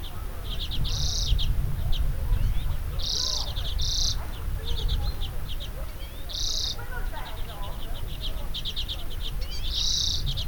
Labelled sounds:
Lesser Redpoll (Acanthis cabaret)